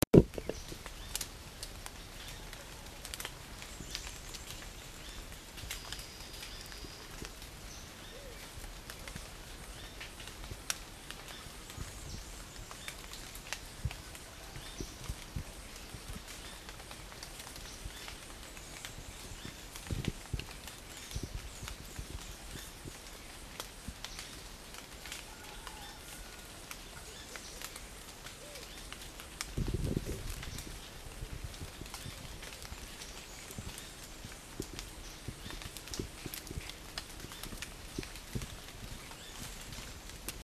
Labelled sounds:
Azara's Spinetail (Synallaxis azarae)
- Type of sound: call
- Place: La Lana, San Pedro de los Milagros, Antioquia, Colombia
- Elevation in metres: 2650